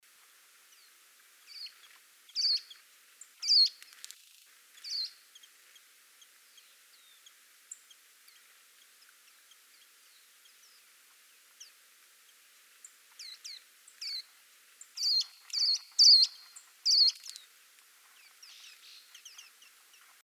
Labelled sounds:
Abyssinian White-eye (Zosterops abyssinicus)
- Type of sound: call
- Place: Al Bahah, Al Mandaq, Al Bahah Province, Saudi Arabia
- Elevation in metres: 2100
- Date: 2021-11-29 07:58